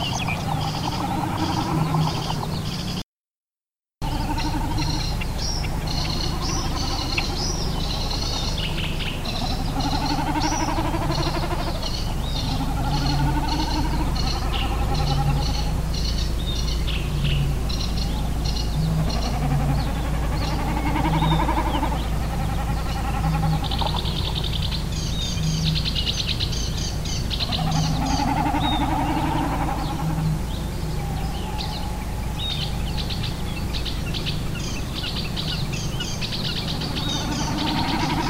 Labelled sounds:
Jack Snipe (Lymnocryptes minimus)
- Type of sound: song